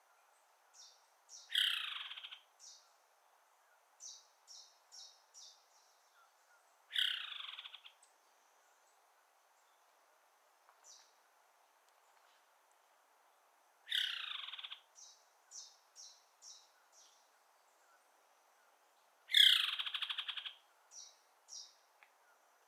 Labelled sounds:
Masked Trogon (Trogon personatus)
- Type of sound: call
- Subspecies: assimilis
- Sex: male
- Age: adult
- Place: Mindo (near San Carlos), Cantón San Miguel de Los Bancos, Pichincha, Ecuador
- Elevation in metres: 1500
- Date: 2023-08-21 10:30
- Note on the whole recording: violetear sp. is in background throughout